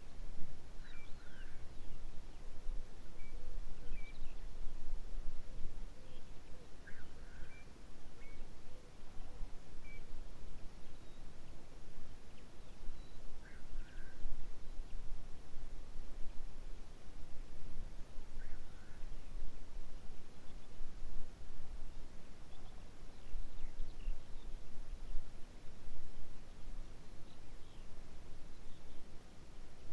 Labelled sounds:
Black Grouse (Lyrurus tetrix)